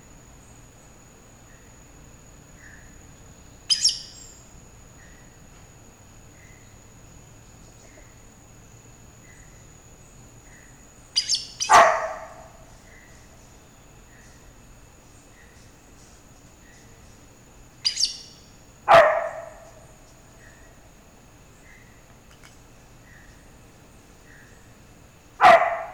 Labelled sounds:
Pale-mandibled Aracari (Pteroglossus erythropygius)
- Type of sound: call